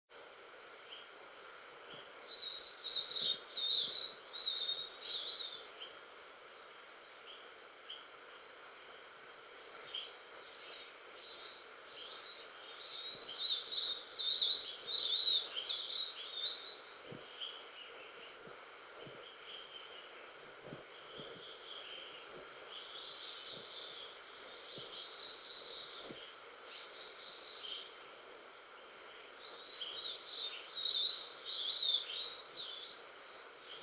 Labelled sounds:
Turquoise Flycatcher (Eumyias panayensis)
- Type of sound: song
- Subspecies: panayensis
- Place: Negros; Mt. Talinas area, near Valencia, Philippines
- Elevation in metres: 1100
- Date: 2014-04-20 10:30